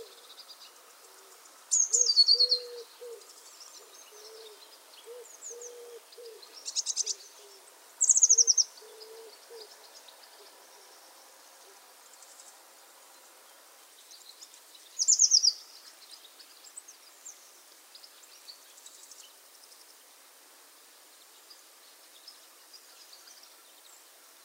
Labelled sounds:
Eurasian Blue Tit (Cyanistes caeruleus)